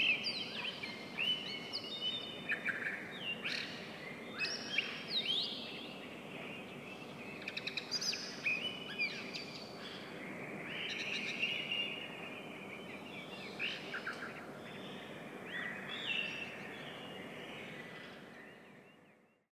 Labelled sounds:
Chinese Blackbird (Turdus mandarinus)